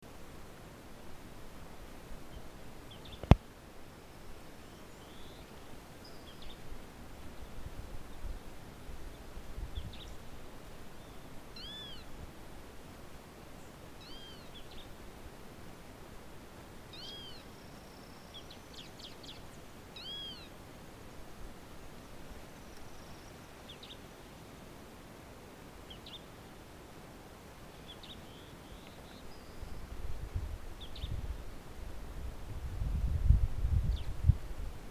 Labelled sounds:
Slender-billed Miner (Geositta tenuirostris)
- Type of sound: call
- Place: Cumbemayo, Cajamarca, Cajamarca, Peru
- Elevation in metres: 3600
- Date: 2017-05-20 10:00
- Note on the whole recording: Original record, not modified. Habitat: rocky area with grass and scrub. Natural sound. Weather: cloudy